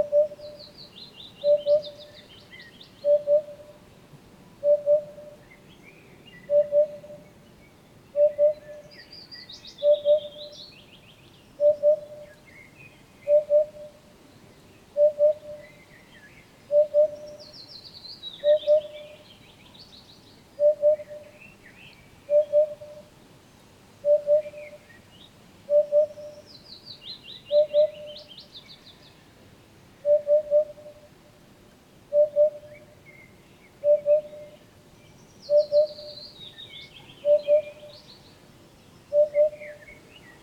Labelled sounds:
Eurasian Hoopoe (Upupa epops)
- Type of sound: song